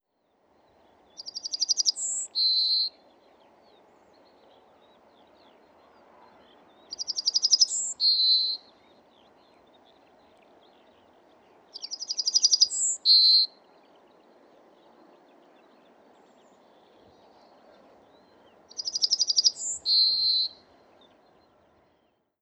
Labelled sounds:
Yellowhammer (Emberiza citrinella)
- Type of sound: song
- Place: Umeå stad, Västerbottens län, Sweden
- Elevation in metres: 10
- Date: 2021-04-04 08:00